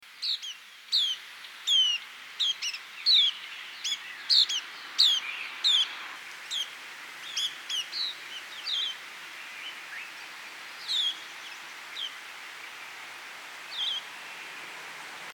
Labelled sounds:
Cape White-eye (Zosterops virens)
- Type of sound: call
- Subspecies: virens
- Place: Strijdom Tunnel area, Greater Tubatse Local Municipality, Southern, Limpopo, South Africa
- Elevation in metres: 750
- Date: 2019-10-30 15:18